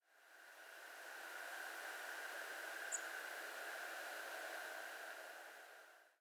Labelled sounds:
Song Thrush (Turdus philomelos)
- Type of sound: flight call
- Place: Tychy Hetmańska (near Tychy), Tychy, śląskie, Poland
- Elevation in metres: 260
- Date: 2019-09-28 22:41